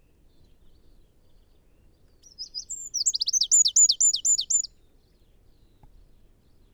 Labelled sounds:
Eurasian Wren (Troglodytes troglodytes)
- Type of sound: song
- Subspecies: troglodytes
- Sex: male
- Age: adult
- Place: Ryedale District (near Helperthorpe), North Yorkshire, England, United Kingdom
- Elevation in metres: 80
- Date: 2023-04-24 08:27